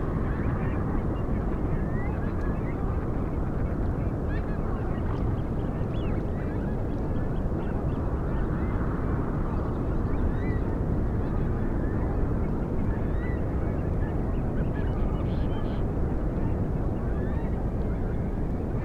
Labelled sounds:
Pink-footed Goose (Anser brachyrhynchus)